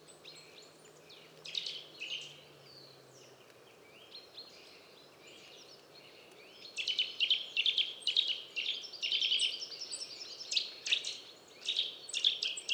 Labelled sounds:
Eurasian Nuthatch (Sitta europaea)
- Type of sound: call
- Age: adult
- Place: Valle del Liébana, Spain
- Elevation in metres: 850
- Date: 2024-03-13 14:30
- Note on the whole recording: Bird,s calls within its breeding territory, a mountain beech forest